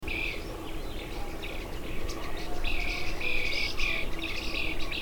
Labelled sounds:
Rufous Babbler (Argya subrufa)
- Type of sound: call
- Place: Baje, Patan, Maharashtra, India
- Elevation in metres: 800
- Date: 2013-02-20 08:30
- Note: Habitat: dry deciduous forest